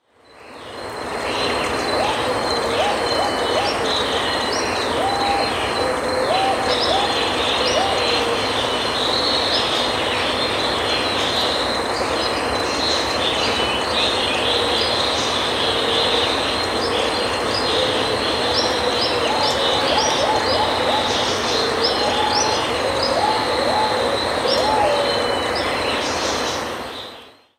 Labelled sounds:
Sumatran Green Pigeon (Treron oxyurus)
- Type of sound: song
- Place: Gunung Halimun NP, West Java, Indonesia
- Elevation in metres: 1300
- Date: 2015-02-11 09:00